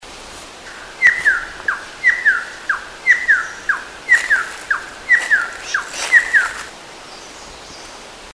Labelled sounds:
Timor Friarbird (Philemon inornatus)
- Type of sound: song
- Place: Gunung Mutis, Timor, Indonesia
- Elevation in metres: 2000
- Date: 2015-06-21 10:00